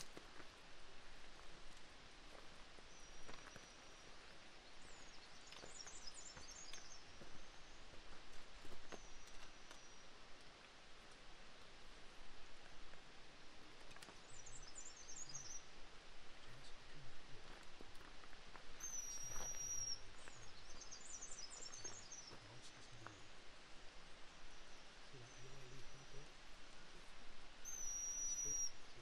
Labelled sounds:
Maroon-belted Chat-Tyrant (Ochthoeca thoracica)
- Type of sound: song